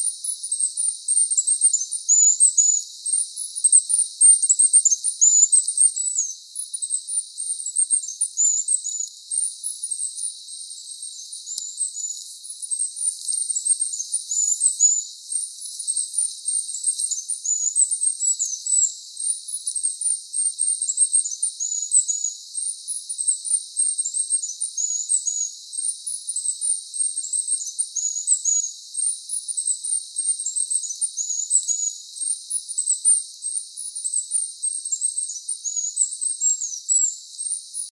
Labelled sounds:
Olive Finch (Arremon castaneiceps)
- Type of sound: subsong